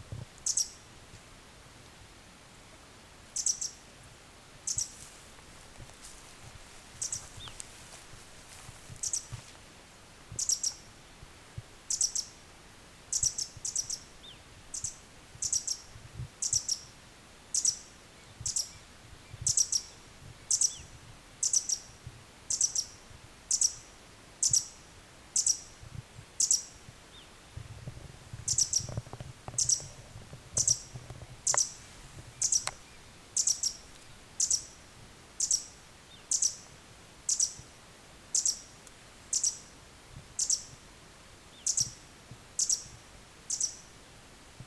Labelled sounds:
Lesser Violetear (Colibri cyanotus)
- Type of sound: song